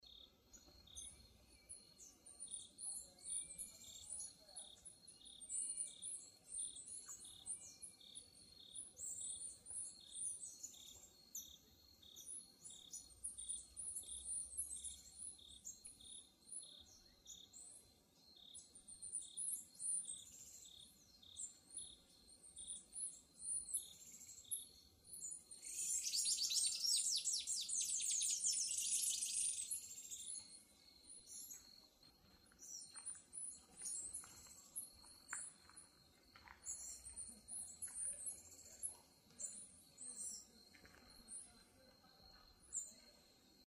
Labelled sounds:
Yellow-headed Brushfinch (Atlapetes flaviceps)
- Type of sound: song
- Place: DMI Agualinda, Apia, Risaralda, Colombia
- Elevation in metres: 2100
- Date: 2011-11-07 07:30
- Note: NEW for the Western Andes of Colombia... will be soon published: Calderón-Franco, Zuleta Marín & Ayerbe-Quiñones. 2011. ATLAPETES FLAVICEPS TAMBIÉN SE ENCUENTRA EN LA CORDILLERA OCCIDENTAL DE LOS ANDES EN COLOMBIA. Boletín SAO